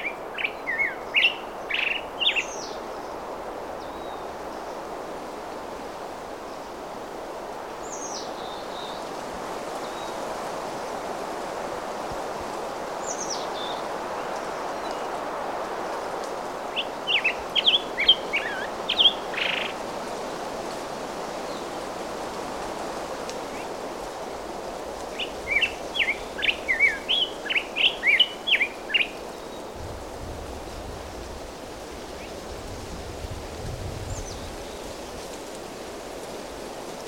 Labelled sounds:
Black-headed Grosbeak (Pheucticus melanocephalus)
- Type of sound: song